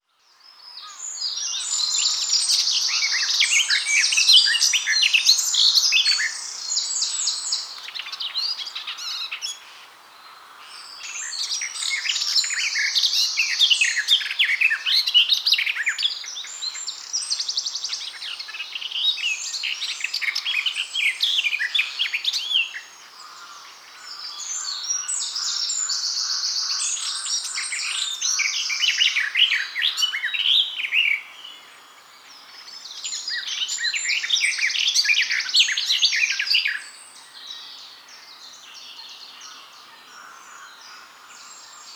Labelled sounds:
Garden Warbler (Sylvia borin)
- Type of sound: song
- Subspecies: borin
- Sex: male
- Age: adult
- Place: Dorpzicht, De Cocksdorp, Texel, Noord-Holland, Netherlands
- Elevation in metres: 0
- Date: 2023-05-05 09:00